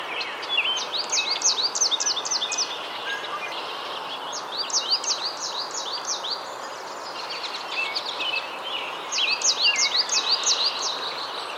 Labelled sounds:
American Goldfinch (Spinus tristis)
- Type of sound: song
- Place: Wet woods, Tommy Thompson park, Ontario, Canada
- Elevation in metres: 70